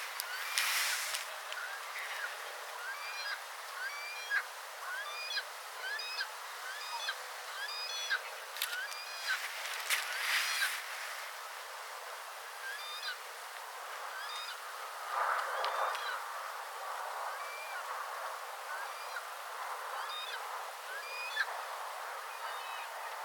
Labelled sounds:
Ring-billed Gull (Larus delawarensis)